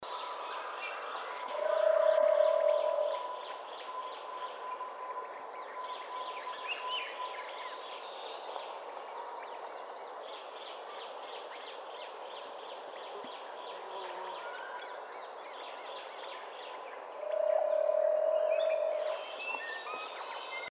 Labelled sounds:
Yellow-spotted Barbet (Buccanodon duchaillui)
- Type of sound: song
- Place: Zimmerman Plot, Kakamega Forest, Kenya
- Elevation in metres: 1600
- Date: 2018-11-23 08:34